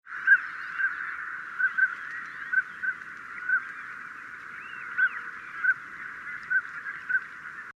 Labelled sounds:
Northern Pintail (Anas acuta)
- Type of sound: call
- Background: (Achtergrond: Smient)
- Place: Flauwerse Inlagen, Zeeland, Netherlands
- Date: 2008-02-16 08:40